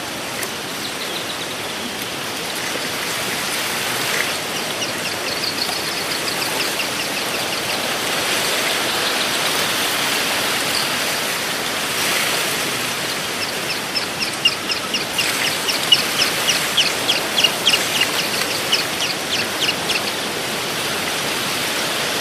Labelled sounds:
Sulphur-bearded Reedhaunter (Limnoctites sulphuriferus)
- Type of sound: song
- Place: Rio Grande, Rio Grande do Sul, Brazil
- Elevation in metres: 10
- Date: 2021-11-11 15:20